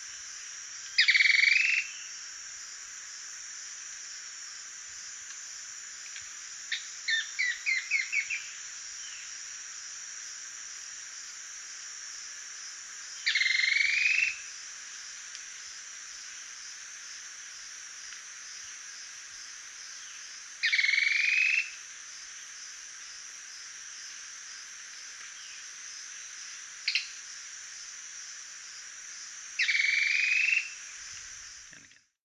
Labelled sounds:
Johannes's Tody-Tyrant (Hemitriccus iohannis)